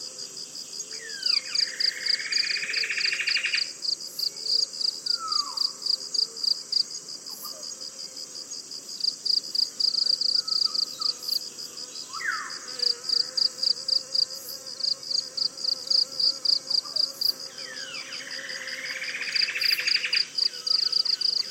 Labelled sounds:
Common Paradise Kingfisher (Tanysiptera galatea)
- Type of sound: song
- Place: Foli, Halmahera, Indonesia
- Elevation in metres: 120
- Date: 2017-07-08 06:30